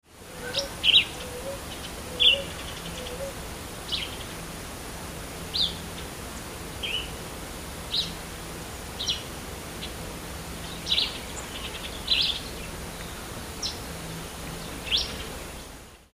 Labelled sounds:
Yellow-green Vireo (Vireo flavoviridis)
- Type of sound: song
- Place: Lamanai Outpost Lodge, Belize
- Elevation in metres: 20
- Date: 2011-03-31